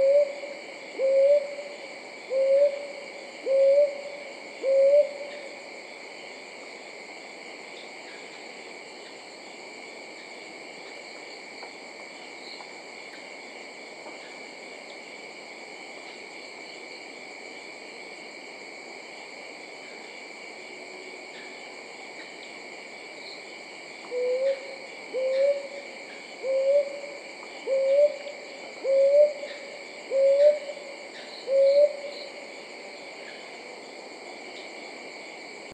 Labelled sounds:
Brown Hawk-Owl (Ninox scutulata)
- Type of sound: song